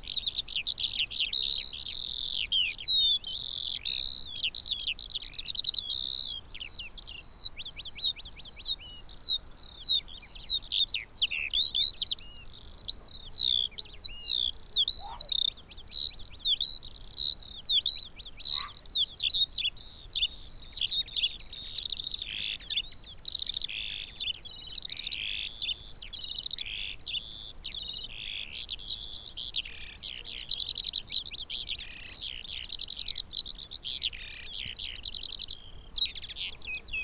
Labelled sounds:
Eurasian Skylark (Alauda arvensis)
- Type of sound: song